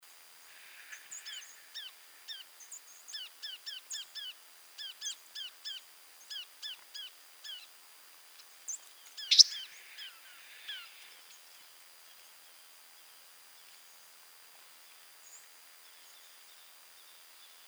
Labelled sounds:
Rufous-crowned Sparrow (Aimophila ruficeps)
- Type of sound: call
- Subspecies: scottii
- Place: Silver Creek, Cave Creek Canyon, Cochise County, Arizona, United States
- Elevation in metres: 1500
- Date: 2010-10-26 07:47